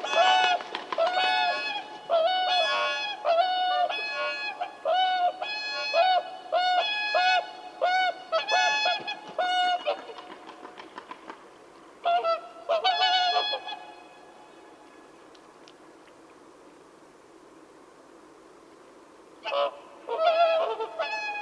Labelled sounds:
Whooper Swan (Cygnus cygnus)